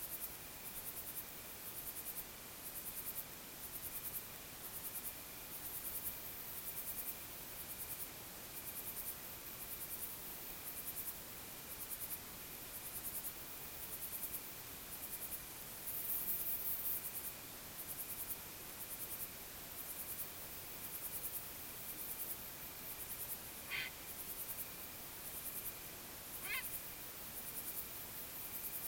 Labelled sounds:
Grey Heron (Ardea cinerea)
- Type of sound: nocturnal flight call